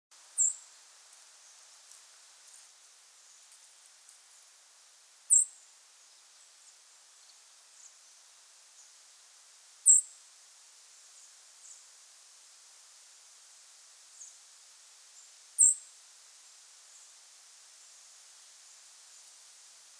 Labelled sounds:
White-throated Sparrow (Zonotrichia albicollis)
- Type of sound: flight call
- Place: Elsen's Hill, DuPage County, Illinois, United States
- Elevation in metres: 240
- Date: 2016-11-01 09:02
- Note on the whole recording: Calling from deep in shrubbery. Approximately 10 seconds removed from the time between the first and second calls